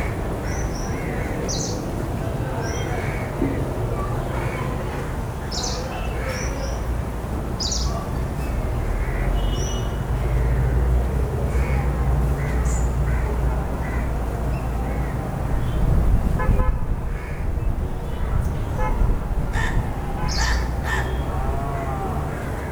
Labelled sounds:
Green Warbler (Phylloscopus nitidus)
- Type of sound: call